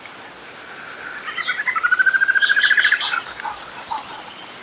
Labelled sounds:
Pectoral Antwren (Herpsilochmus pectoralis)
- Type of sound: song
- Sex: male
- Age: adult
- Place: Centro de lazer, Monte Santo, Bahia, Brazil
- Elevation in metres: 500
- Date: 2022-01-09 6:48